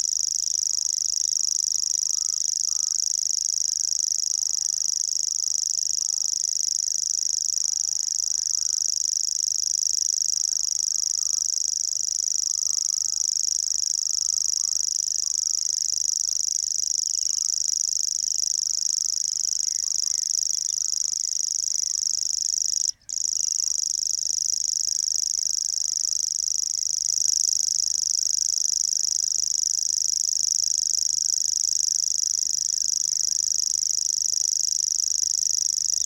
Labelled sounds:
Common Grasshopper Warbler (Locustella naevia)
- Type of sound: song